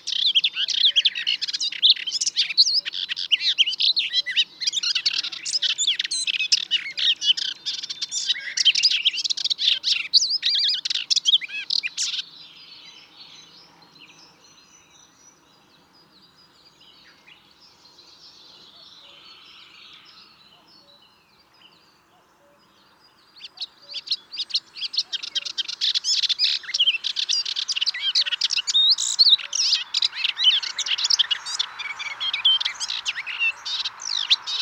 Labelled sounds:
Melodious Warbler (Hippolais polyglotta)
- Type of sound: song